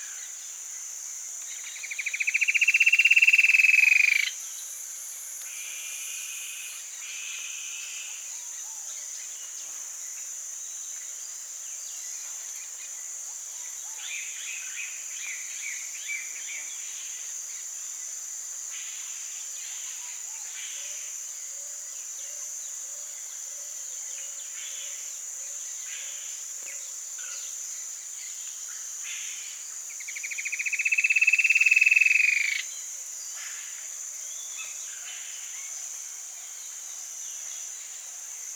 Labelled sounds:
Leaden Antwren (Myrmotherula assimilis)
- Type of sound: song